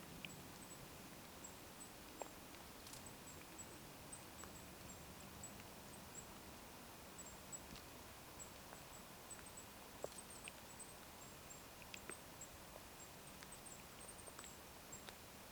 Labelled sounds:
Goldcrest (Regulus regulus)
- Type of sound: call